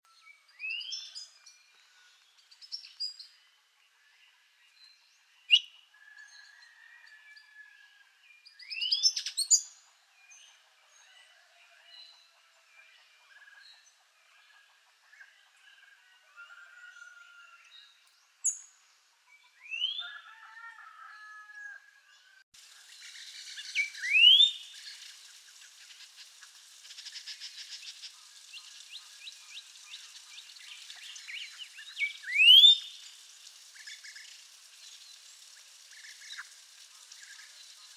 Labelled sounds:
Cinnamon-bellied Saltator (Saltator grandis)
- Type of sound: duet, song
- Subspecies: vigorsii
- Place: Copala, Concordia, Sinaloa, Mexico
- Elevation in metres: 500
- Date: 2019-04-20 06:35